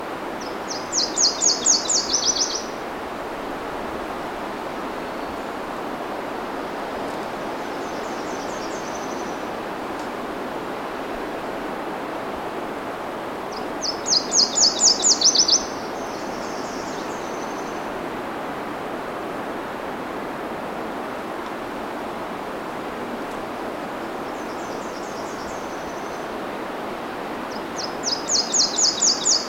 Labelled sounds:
Nashville Warbler (Leiothlypis ruficapilla)
- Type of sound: song
- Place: Boy Scout Road, Oquossoc, Franklin County, Maine, United States
- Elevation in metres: 460
- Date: 2018-05-25 11:35
- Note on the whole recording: Song recorded at the edge of a bog. Recorded in windy conditions. Equipment: Sony PCM-M10 and a Sennheiser ME67. Edits to the file: trimmed and normalized to -3 dB